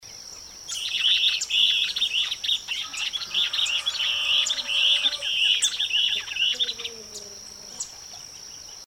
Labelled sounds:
Yellow-bellied Elaenia (Elaenia flavogaster)
- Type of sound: call
- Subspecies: flavogaster
- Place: Granja Villa Luz / Guadalupe, Huila, Colombia
- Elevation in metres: 900
- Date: 2021-03-20 10:30